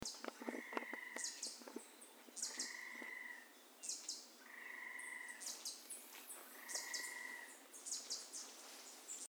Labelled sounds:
Stiles's Tapaculo (Scytalopus stilesi)
- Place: PaSos B09, Colombia
- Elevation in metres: 2300
- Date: 2023-02-10 07:00